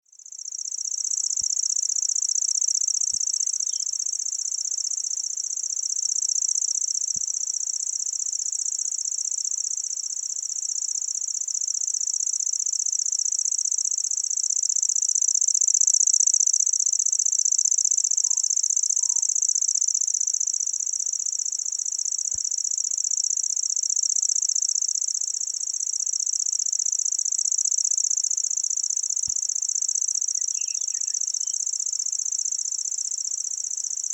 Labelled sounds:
Lanceolated Warbler (Locustella lanceolata)
- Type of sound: song
- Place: Muraviovka Park, Russian Federation
- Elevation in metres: 120
- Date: 2016-05-21 21:00